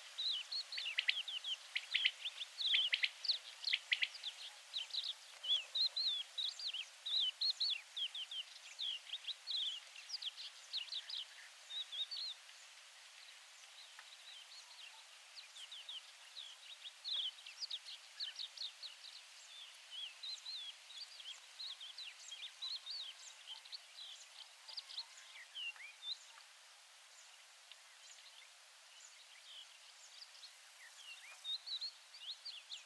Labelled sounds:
Common Quail (Coturnix coturnix)
- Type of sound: song